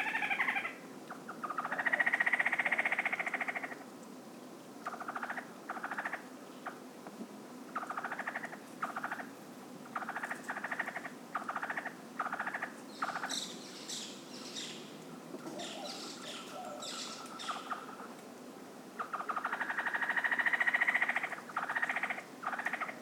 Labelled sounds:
Black-headed Trogon (Trogon melanocephalus)
- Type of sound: call